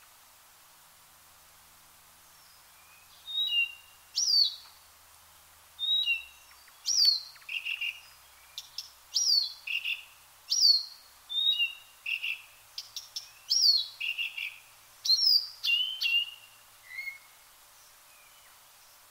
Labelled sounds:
Blyth's Reed Warbler (Acrocephalus dumetorum)